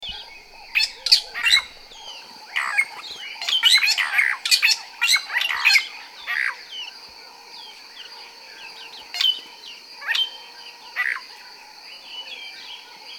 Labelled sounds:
Fork-tailed Drongo (Dicrurus adsimilis)
- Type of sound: song
- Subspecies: fugax
- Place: Dzalamyama - s of lodge nr dambo, Central Region, Malawi
- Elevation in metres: 1200
- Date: 2015-11-27 06:50